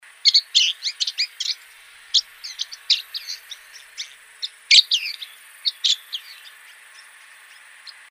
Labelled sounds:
Yellow-faced Parrotlet (Forpus xanthops)
- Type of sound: song?
- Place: above Balsas, Cajamarca, Peru
- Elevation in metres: 1100
- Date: 2010-12-20